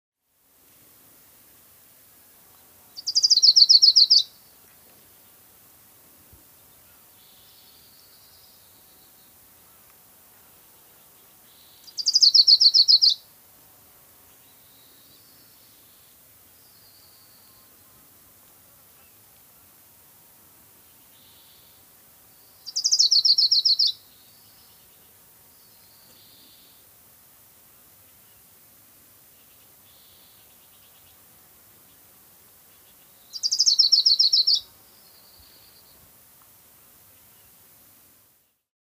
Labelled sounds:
Orange-crowned Warbler (Leiothlypis celata)
- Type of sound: song
- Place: Prisoner's Harbor, Santa Cruz Island, Santa Barbara Co., California, United States
- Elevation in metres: 0
- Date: 2017-02-12 11:43